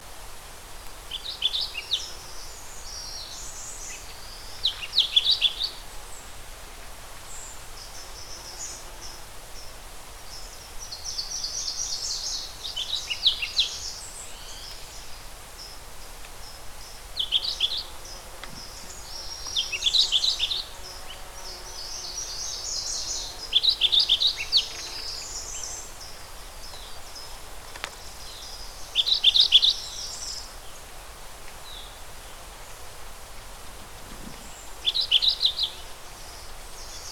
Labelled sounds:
Olive Warbler (Peucedramus taeniatus)
- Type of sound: song
- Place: Cerro San Felipe (La Cumbre), Oaxaca, Mexico
- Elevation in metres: 2600
- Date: 2001-03-11 10:30
- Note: ID certainty 100%. (Archiv. tape 121 side B track 7 seq. A)